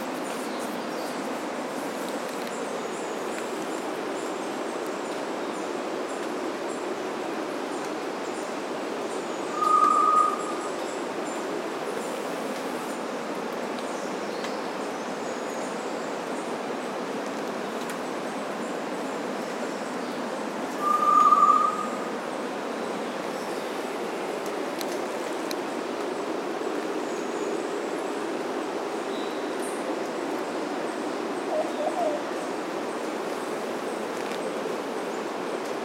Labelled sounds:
Grey Tinamou (Tinamus tao)
- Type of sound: song